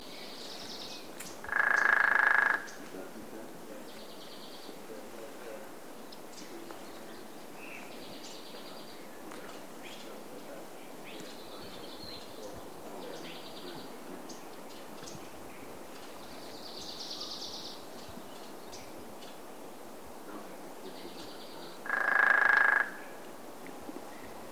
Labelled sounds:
Arizona Woodpecker (Leuconotopicus arizonae)
- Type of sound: drumming
- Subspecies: arizonae
- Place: South Fork Road, Portal, Arizona, United States
- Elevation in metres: 1600
- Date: 2013-05-03 7:45
- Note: Female drumming with male nearby. Same pair as XC237159